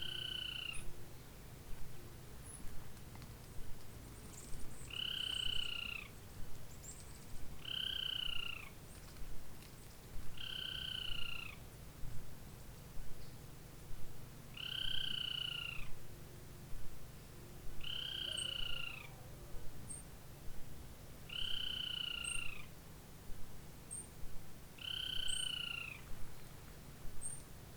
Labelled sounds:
Pale-bellied Tapaculo (Scytalopus griseicollis)